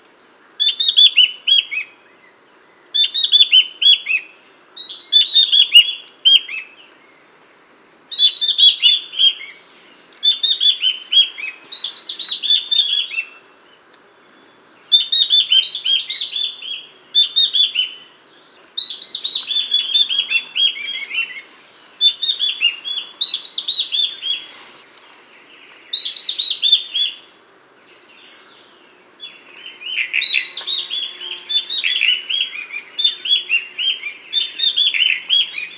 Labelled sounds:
Mountain Wren-Babbler (Gypsophila crassa)
- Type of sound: song